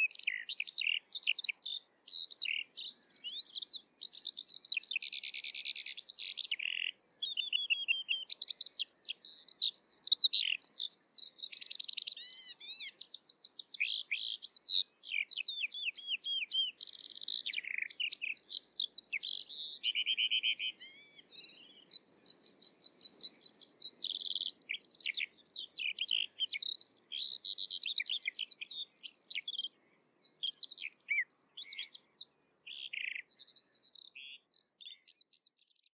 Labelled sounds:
Eurasian Skylark (Alauda arvensis)
- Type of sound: song